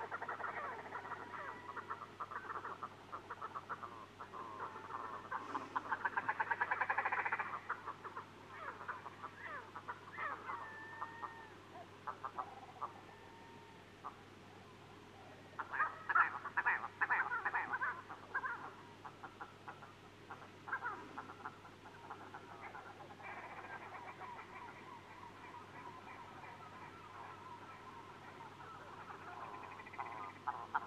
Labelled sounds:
Willow Ptarmigan (Lagopus lagopus)